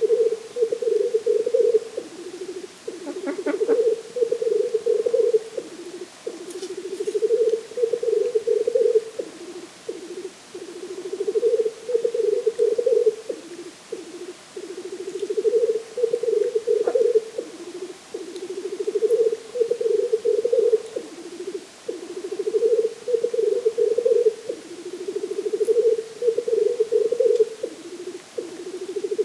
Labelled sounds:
Black Grouse (Lyrurus tetrix)
- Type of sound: song